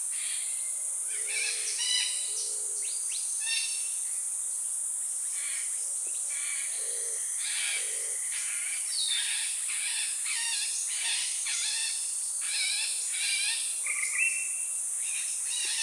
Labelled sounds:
Long-tailed Parakeet (Psittacula longicauda)